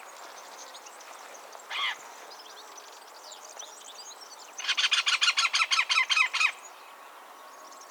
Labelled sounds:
Great Spotted Cuckoo (Clamator glandarius)
- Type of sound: call
- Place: Boujan-sur-Libron, Hérault, Occitanie, France
- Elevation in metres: 60
- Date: 2022-05-14 11:30
- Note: First summer (2CY) Sennheiser ME66 + Olympus LS-12